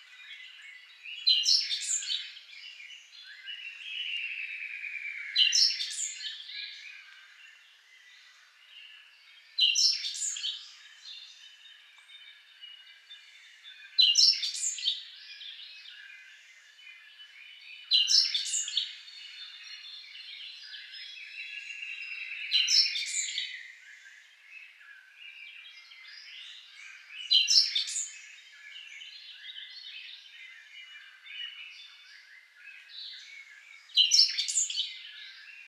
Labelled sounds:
Orange-billed Nightingale-Thrush (Catharus aurantiirostris)
- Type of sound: song